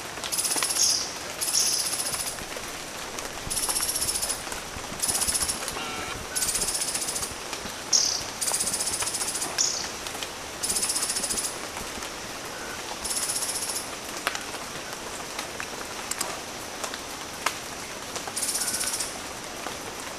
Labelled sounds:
Spot-backed Antbird (Hylophylax naevius)